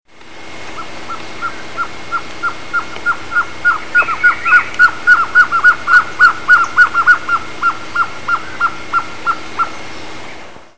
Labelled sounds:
Surucua Trogon (Trogon surrucura)
- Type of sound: song
- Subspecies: surrucura
- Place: Hotel Donati, Itatiaia NP, Rio de Janeiro state, Brazil
- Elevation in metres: 950